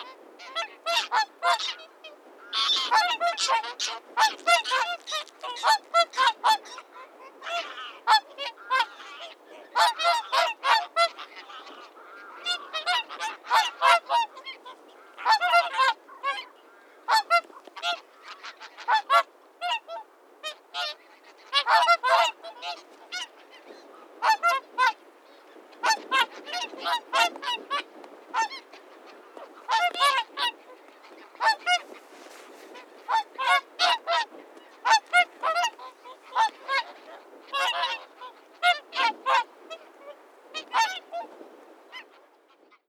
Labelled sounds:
Whooper Swan (Cygnus cygnus)
- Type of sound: call